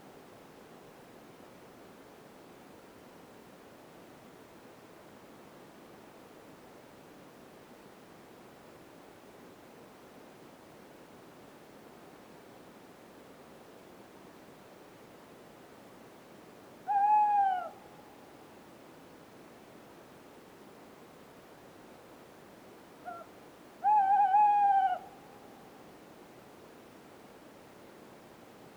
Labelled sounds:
Tawny Owl (Strix aluco)
- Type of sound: song